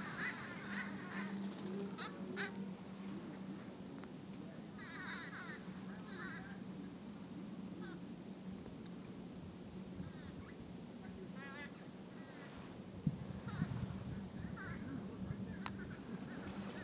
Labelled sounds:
Large Grey Babbler (Argya malcolmi)
- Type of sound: call